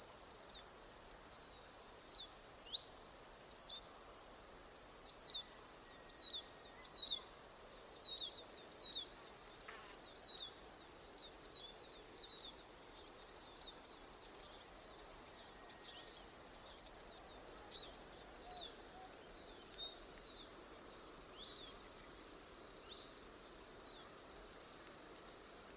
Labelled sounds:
Eurasian Siskin (Spinus spinus)
- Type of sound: call, flight call
- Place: Pinhal da Gelfa (near Vila Praia de Âncora), Caminha, Viana do Castelo, Portugal
- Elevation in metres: 10
- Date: 2021-11-13 12:09